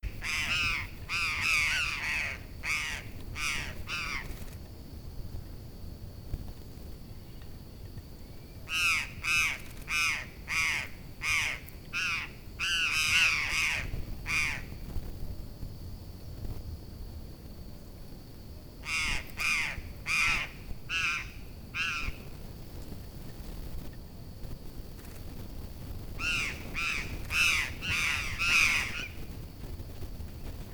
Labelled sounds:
Curl-crested Jay (Cyanocorax cristatellus)
- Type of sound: call
- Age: adult
- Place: Botanical Garden UFJF (near Juiz de Fora), Juiz de Fora, Minas Gerais, Brazil
- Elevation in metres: 700
- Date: 2022-01-24 06:39
- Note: shortened intervals between first and second series of vocalizations